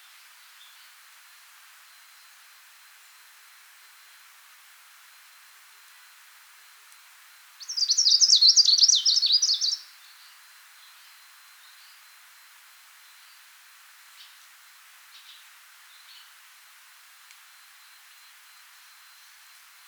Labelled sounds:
Two-barred Warbler (Phylloscopus plumbeitarsus)
- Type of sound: song